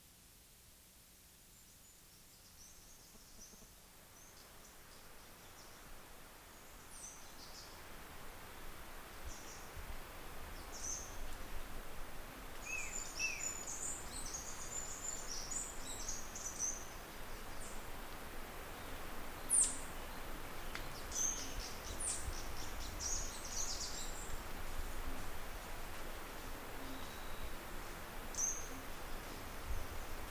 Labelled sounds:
Andean Emerald (Uranomitra franciae)
- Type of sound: song
- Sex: male
- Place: Parque Regional Barbas-Bremen, Filandia, Quindio, Colombia
- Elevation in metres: 1800
- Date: 2007-11-03 11:35
- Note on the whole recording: Ref: Tape OHM000B 2300. Two males singing perch in different trees, in secondary forest near to Bremen campament. Low Montane Forest. Distance to Mic: 20m. Natural vocalization